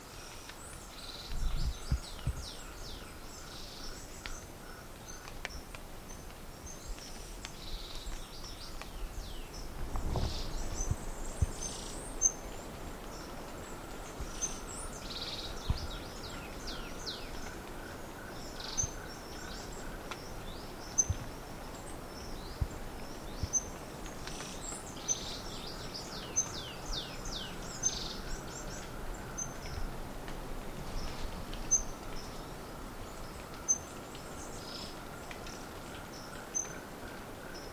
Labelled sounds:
Slaty Brushfinch (Atlapetes schistaceus)
- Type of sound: song
- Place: PNN Chingaza, sector Palacio, Colombia
- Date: 2005-06-21 6:07